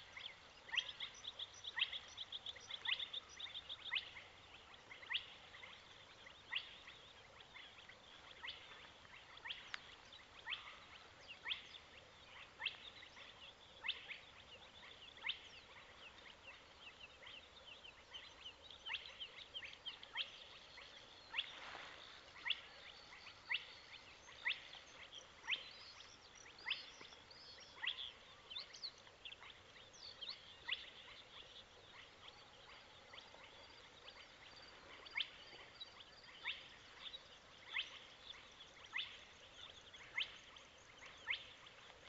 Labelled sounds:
Spotted Crake (Porzana porzana)
- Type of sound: song